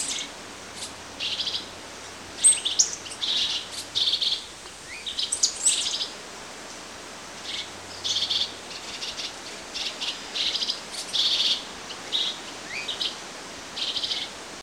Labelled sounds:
Olive-backed Euphonia (Euphonia gouldi)
- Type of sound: song